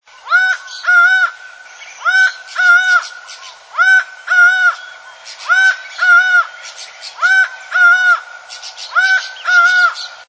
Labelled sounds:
Laughing Falcon (Herpetotheres cachinnans)
- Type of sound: call
- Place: Hato La Hidra, Las Vegas, Cojedes 9.21, -68.32, Venezuela
- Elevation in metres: 110
- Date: 2004-02-13 08:00
- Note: Calls from one perched bird